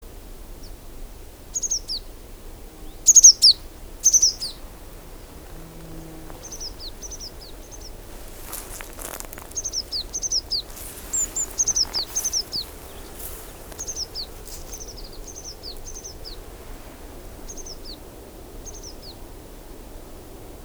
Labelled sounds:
Azure Tit (Cyanistes cyanus)
- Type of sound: call
- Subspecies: flavipectus
- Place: Tulkibas, South Kazakhstan, Kazakhstan
- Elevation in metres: 1900
- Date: 2014-05-13 04:30